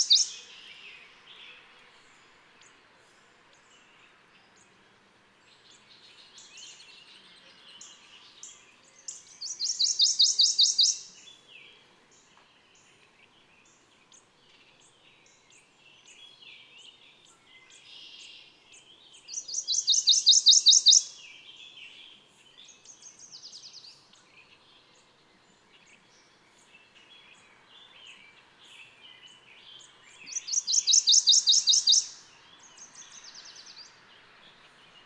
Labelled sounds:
Prothonotary Warbler (Protonotaria citrea)